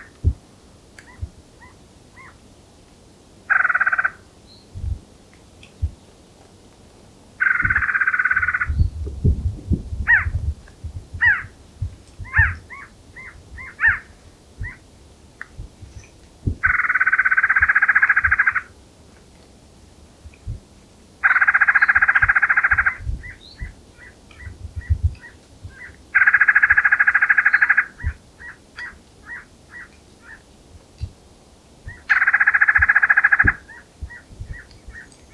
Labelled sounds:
Planalto Slaty Antshrike (Thamnophilus pelzelni)
- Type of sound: call